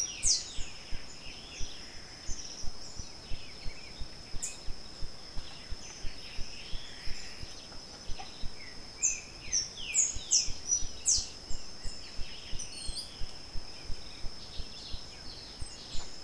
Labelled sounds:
Orange-headed Tanager (Thlypopsis sordida)
- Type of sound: song